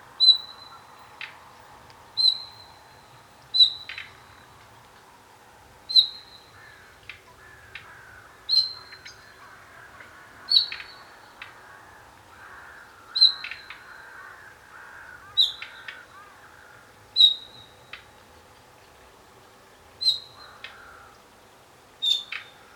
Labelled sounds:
Common Nightingale (Luscinia megarhynchos)
- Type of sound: call